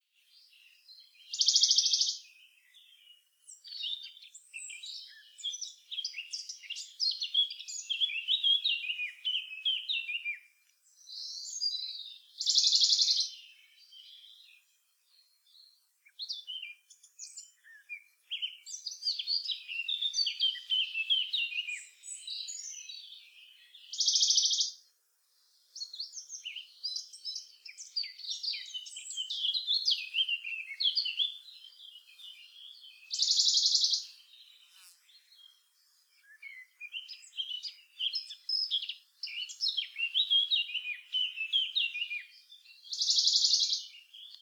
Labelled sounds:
Western Bonelli's Warbler (Phylloscopus bonelli)
- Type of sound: song
- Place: Thoiry, Ain, Rhône-Alpes, France
- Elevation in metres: 1200
- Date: 2015-05-31 10:30